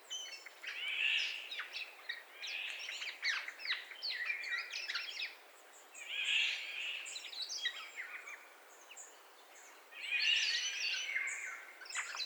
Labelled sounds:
Eurasian Golden Oriole (Oriolus oriolus)